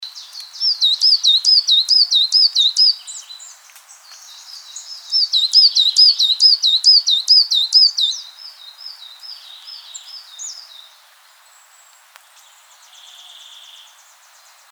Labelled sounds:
Coal Tit (Periparus ater)
- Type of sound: song
- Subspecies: aemodius
- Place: Wu Yi-Peng, Sichuan, China
- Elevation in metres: 2550
- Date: 2006-04-25 12:00